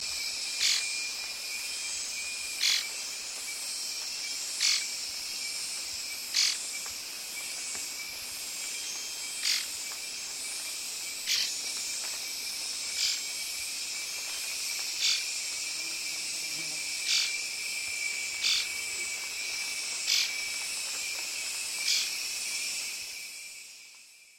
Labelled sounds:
Guianan Warbling Antbird (Hypocnemis cantator)
- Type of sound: call
- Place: Reserve Naturelle Regionale Tresor, Roura, French Guiana
- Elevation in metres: 240
- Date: 2017-08-29 13:00